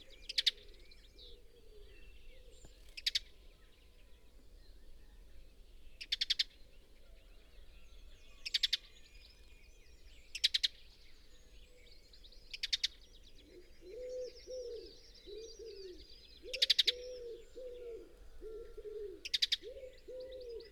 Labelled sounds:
Eurasian Tree Sparrow (Passer montanus)
- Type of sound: call